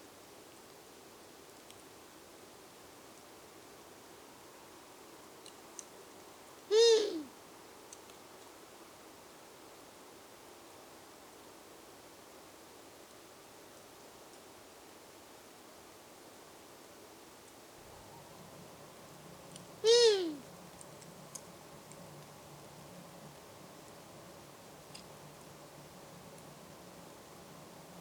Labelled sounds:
Long-eared Owl (Asio otus)
- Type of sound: call